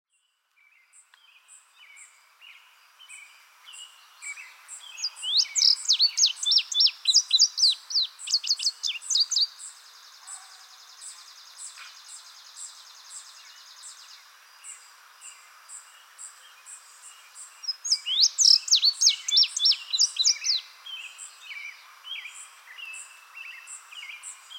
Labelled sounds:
Indigo Bunting (Passerina cyanea)
- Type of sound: song
- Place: Backus Woods, Port Rowan, Regional Municipality of Haldimand-Norfolk, Ontario, Canada
- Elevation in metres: 200
- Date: 2013-07-13 19:30